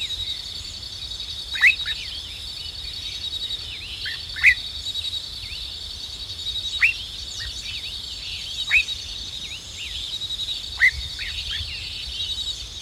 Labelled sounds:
Maranon Crescentchest (Melanopareia maranonica)